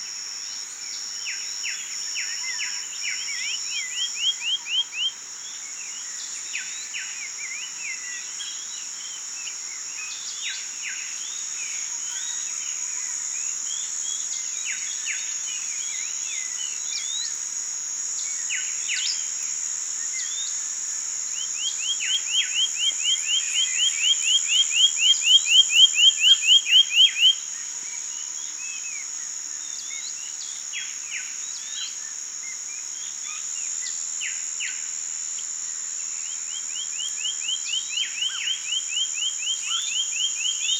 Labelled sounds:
Grey-chested Greenlet (Hylophilus semicinereus)
- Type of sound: song